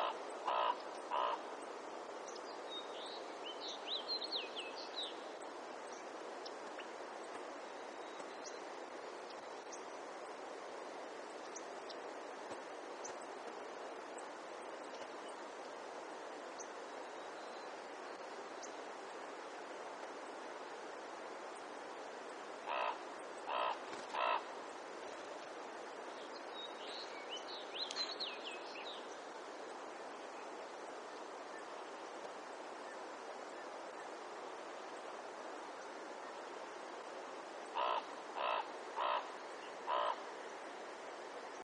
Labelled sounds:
Northern Raven (Corvus corax)
- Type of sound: call